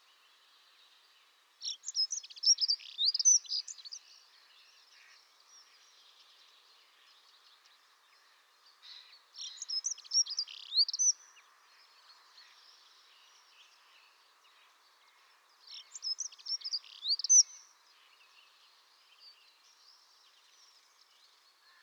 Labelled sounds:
Dunnock (Prunella modularis)
- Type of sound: song